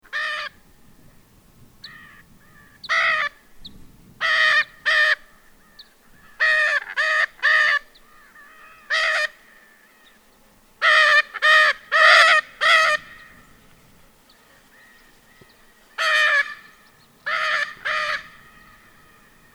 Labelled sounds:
Lear's Macaw (Anodorhynchus leari)
- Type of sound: canto
- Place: Estação Biológica de Canudos, Canudos-BA, Bahia, Brazil
- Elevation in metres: 500
- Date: 2016-04-04 06:30
- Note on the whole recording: remarks:2 indivíduos; habitat:Mata Seca; recorder:Sony PCM-M10; microphone:Sennheiser ME-066; volume setting:5.; weather:Ensolarado